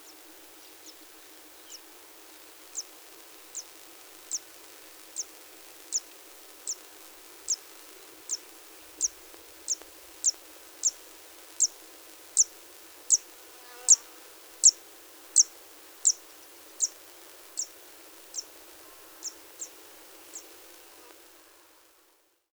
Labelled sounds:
Zitting Cisticola (Cisticola juncidis)
- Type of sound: song